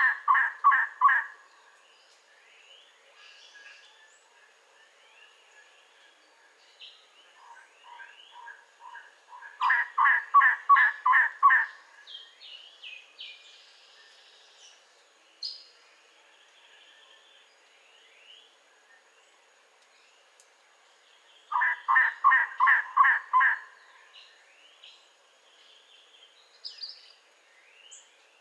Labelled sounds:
Elegant Trogon (Trogon elegans)
- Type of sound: song